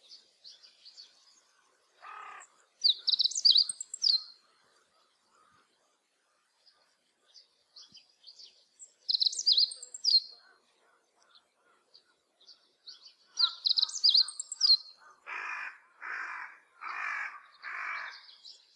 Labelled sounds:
Meadow Bunting (Emberiza cioides)
- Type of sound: song